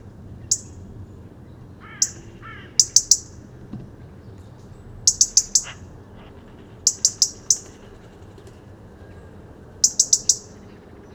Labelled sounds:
European Robin (Erithacus rubecula)
- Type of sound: call, traffic noise
- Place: Great Britain (near Saint Mellons), Cardiff, Wales, United Kingdom
- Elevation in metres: 10
- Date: 2023-10-01 07:13